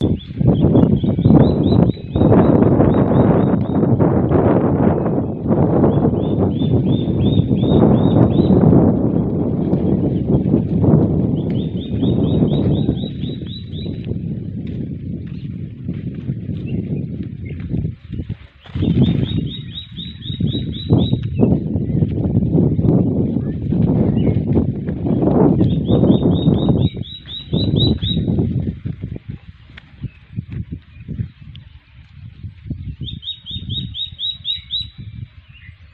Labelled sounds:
Gabar Goshawk (Micronisus gabar)
- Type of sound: call
- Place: Mandegee farm, oloitoktok, Kenya
- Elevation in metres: 1500
- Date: 2020-12-10 11:17